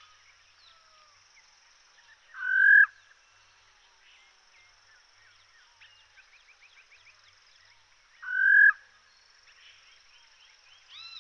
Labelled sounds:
Lesser Ground Cuckoo (Morococcyx erythropygus)
- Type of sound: song